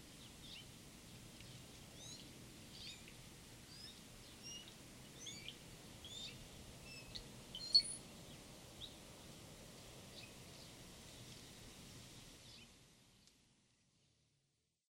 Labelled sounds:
Bronzed Cowbird (Molothrus aeneus)
- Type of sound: song